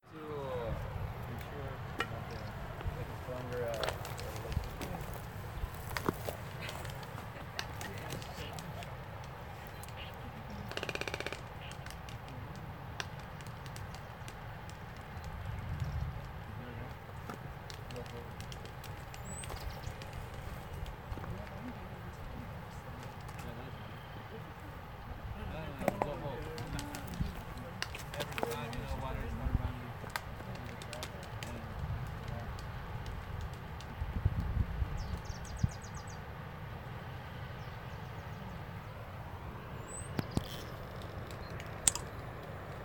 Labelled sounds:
Waved Albatross (Phoebastria irrorata)
- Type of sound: song
- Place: Espanola, Galápagos Islands, Ecuador
- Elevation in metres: 10
- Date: 2018-11-10 08:30